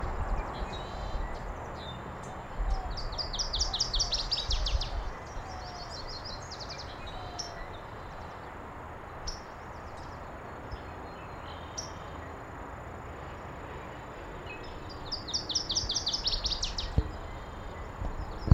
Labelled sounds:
Northern Waterthrush (Parkesia noveboracensis)
- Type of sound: call, song
- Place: Sweetwater Preserve, Tucson, Pima County, Arizona, United States
- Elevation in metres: 750
- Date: 2019-05-09 06:30